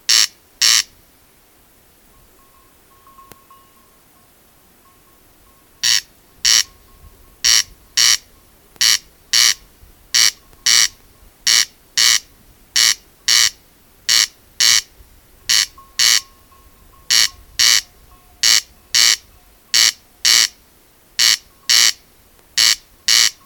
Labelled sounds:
Corn Crake (Crex crex)
- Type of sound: song